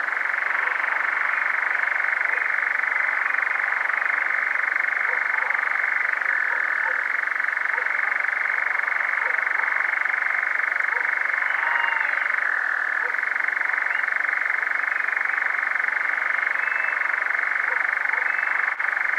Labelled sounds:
European Nightjar (Caprimulgus europaeus)
- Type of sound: song